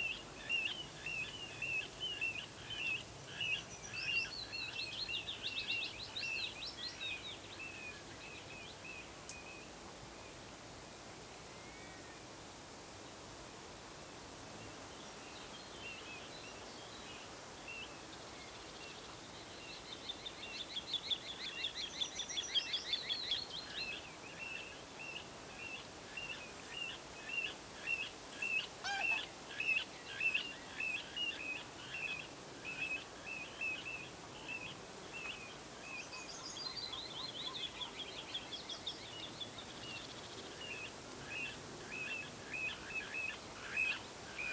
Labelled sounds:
Little Ringed Plover (Charadrius dubius)